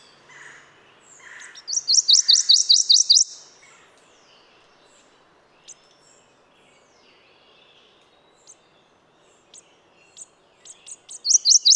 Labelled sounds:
Prothonotary Warbler (Protonotaria citrea)